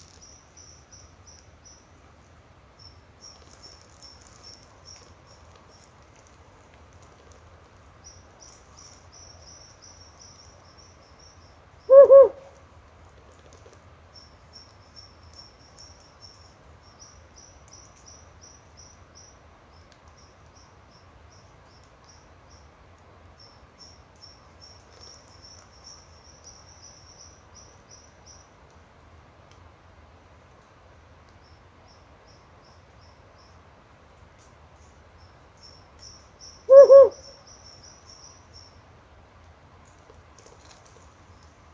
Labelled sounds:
Himalayan Owl (Strix nivicolum)